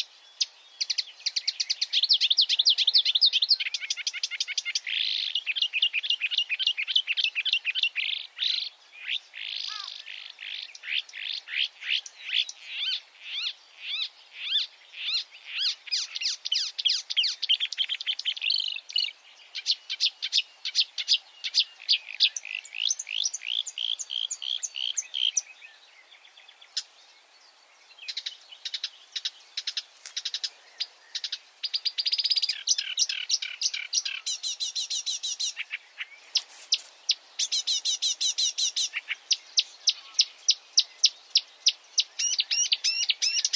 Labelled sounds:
Marsh Warbler (Acrocephalus palustris)
- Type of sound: song